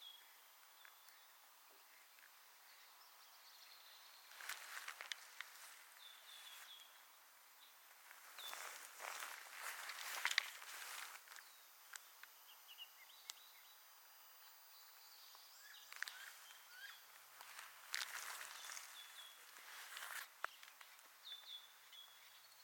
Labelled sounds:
Wood Duck (Aix sponsa)
- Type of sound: call